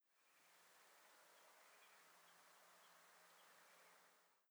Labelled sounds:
Water Rail (Rallus aquaticus)
- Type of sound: nocturnal flight call
- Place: Chiché, Deux-Sèvres, Nouvelle-Aquitaine, France
- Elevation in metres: 140
- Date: 2020-06-18 03:49
- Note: Water Rail? Recorded with Olympus LS-P4 and Primo EM-172 microphones Filters used High-pass filter Hz -12dB, fade in, fade out